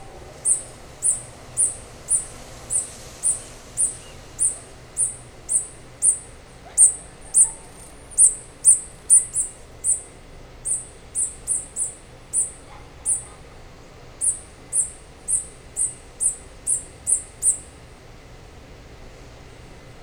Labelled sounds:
Bananaquit (Coereba flaveola)
- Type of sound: begging call
- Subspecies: chloropyga
- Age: juvenile
- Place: Jardim Icaraí, Niterói, Rio de Janeiro, Brazil
- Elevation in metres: 0
- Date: 2021-01-11 08:15